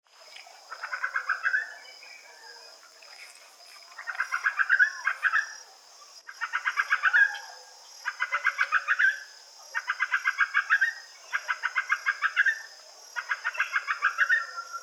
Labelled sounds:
Little Greenbul (Eurillas virens)
- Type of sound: call
- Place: Sempaya, Semuliki National Park, Bundibugyo, Western Region, Uganda
- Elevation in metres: 700
- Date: 2015-03-08 08:25